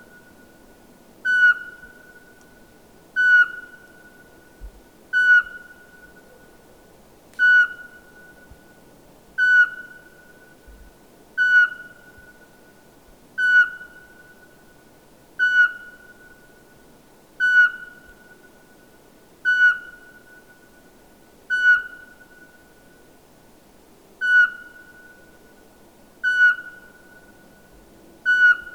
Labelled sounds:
Eurasian Pygmy Owl (Glaucidium passerinum)